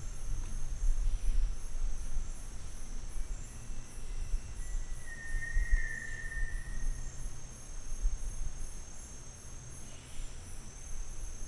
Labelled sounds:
Little Tinamou (Crypturellus soui)
- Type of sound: song